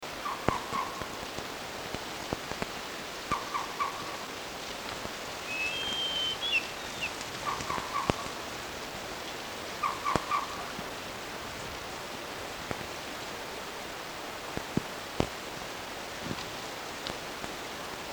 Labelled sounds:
Forest Rock Thrush (Monticola sharpei)
- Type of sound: song
- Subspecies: bensoni
- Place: Isalo National Park, about 12 km south of Ranohira, Madagascar
- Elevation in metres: 850
- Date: 1993-10-18
- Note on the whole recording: Previously published on AVoCet as AV10315. Certainty: 100%. ID determined by: seen. GPS: Google Earth. To edit: punctuation of common name